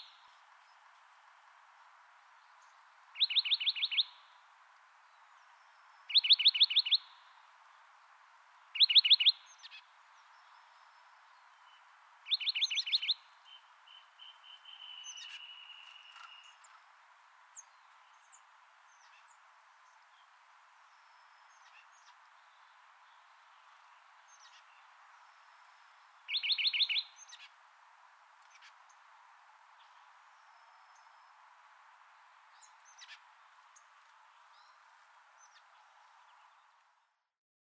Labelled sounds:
Oak Titmouse (Baeolophus inornatus)